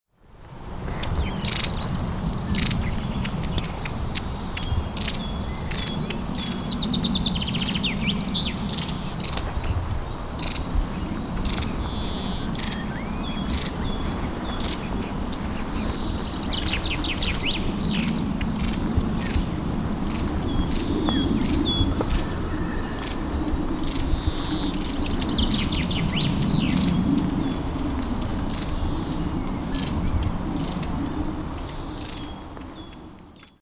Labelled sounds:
Long-tailed Tit (Aegithalos caudatus)
- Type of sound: call
- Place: Viernheimer Heide, Germany
- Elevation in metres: 97
- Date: 2010-04-05 10:40